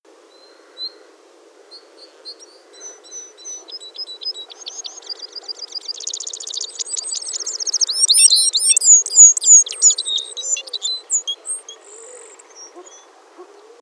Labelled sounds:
Corsican Finch (Carduelis corsicana)
- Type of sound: song
- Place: Sant'Antonino, Haute-Corse, Corse, France
- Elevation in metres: 420
- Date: 2021-02-26 12:00